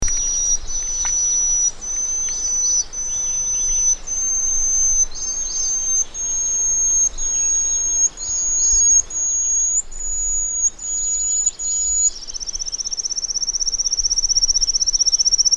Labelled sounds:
Yellow-bellied Bush Warbler (Horornis acanthizoides)
- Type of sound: song
- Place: Tang Jia He Nature Reserve, Sichuan c3200m, China
- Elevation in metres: 3200
- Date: 2012-06-17 16:50